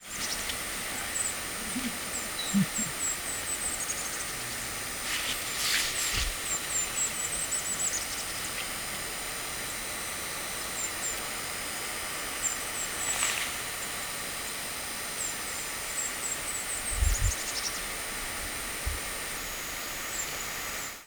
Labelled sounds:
Golden-crowned Kinglet (Regulus satrapa)
- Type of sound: call, song
- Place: Mirror Lake, Yosemite National Park, California, United States
- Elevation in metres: 1200
- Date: 2011-04-14 10:30